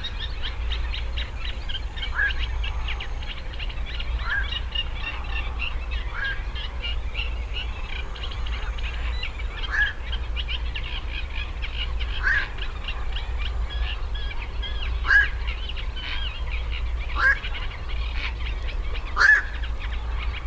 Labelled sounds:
Black-crowned Night Heron (Nycticorax nycticorax)
- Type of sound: flight call